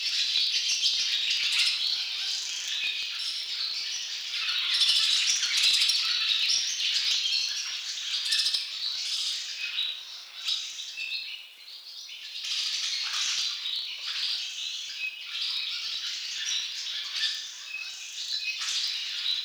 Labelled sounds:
Barn Swallow (Hirundo rustica)
- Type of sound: call, flight call, song
- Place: Landsberg am Lech (near Hofstetten), Oberbayern, Bayern, Germany
- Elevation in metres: 650
- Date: 2024-04-28 10:22